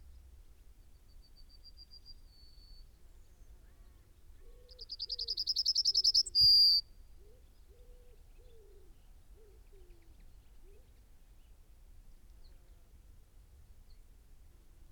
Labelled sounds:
Yellowhammer (Emberiza citrinella)
- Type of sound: song